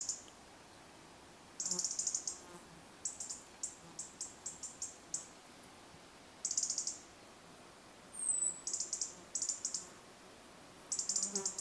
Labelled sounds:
European Robin (Erithacus rubecula)
- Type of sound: alarm call
- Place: Viesītes lauku teritorija, Viesīte Municipality, Latvia
- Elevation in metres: 120
- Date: 2016-07-06 11:54